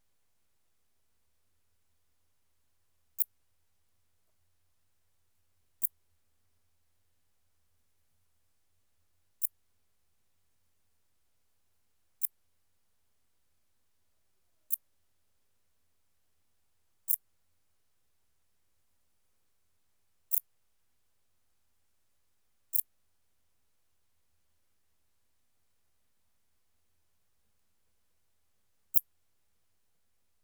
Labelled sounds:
Wartbiter (Decticus verrucivorus)
- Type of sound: calling song